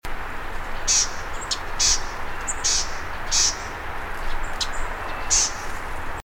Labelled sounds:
Bewick's Wren (Thryomanes bewickii)